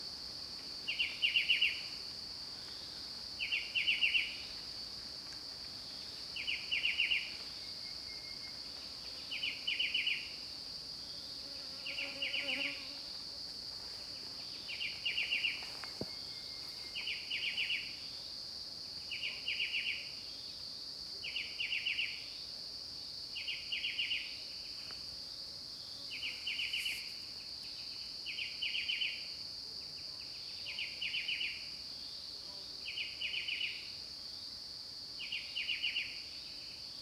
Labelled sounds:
Blyth's Shrike-babbler (Pteruthius aeralatus)
- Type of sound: song
- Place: Ming Feng boardwalk trail at Jianfengling, Hainan Sheng, China
- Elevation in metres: 950
- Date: 2023-03-15 08:00